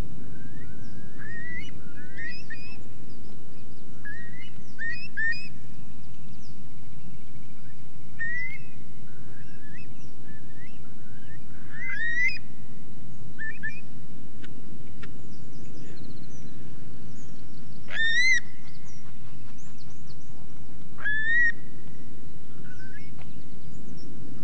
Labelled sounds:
Eurasian Curlew (Numenius arquata)
- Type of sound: flight call